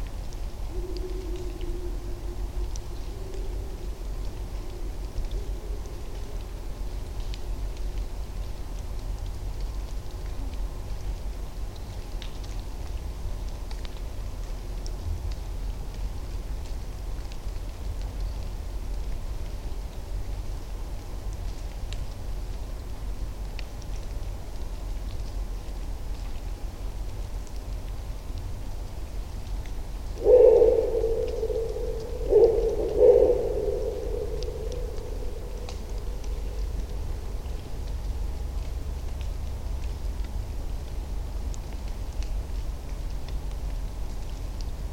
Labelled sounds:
Ural Owl (Strix uralensis)
- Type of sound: song